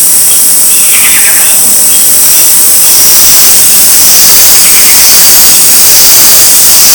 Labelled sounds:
Red-bearded Bee-eater (Nyctyornis amictus)
- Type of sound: call
- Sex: male
- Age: adult
- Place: Khao Sok National Park, Surat Thani, Thailand
- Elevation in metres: 80
- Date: 2024-03-06 16:00